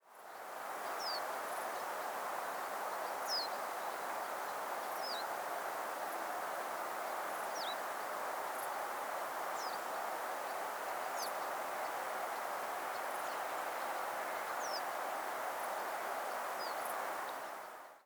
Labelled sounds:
Common Reed Bunting (Emberiza schoeniclus)
- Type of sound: aberrant, call, call variations, intermediate call
- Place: Gemeinde Koblach (near Koblach), Feldkirch District, Vorarlberg, Austria
- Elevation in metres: 420
- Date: 2022-09-01 09:15